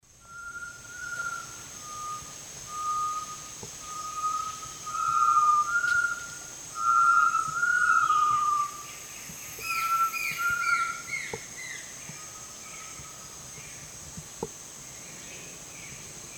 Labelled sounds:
Great Tinamou (Tinamus major)
- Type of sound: call
- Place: Pipeline Road, Panama
- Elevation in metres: 70
- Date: 2012-03-16